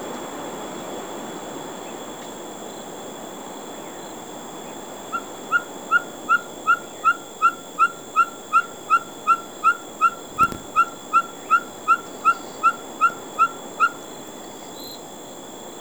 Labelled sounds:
Ferruginous Pygmy Owl (Glaucidium brasilianum)
- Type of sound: call